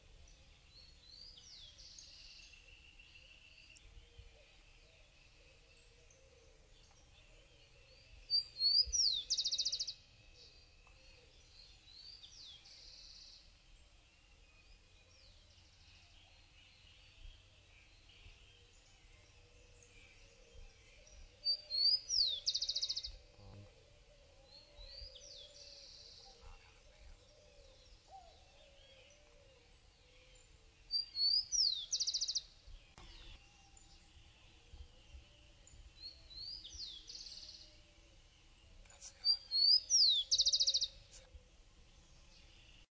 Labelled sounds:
Rufous-collared Sparrow (Zonotrichia capensis)
- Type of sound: song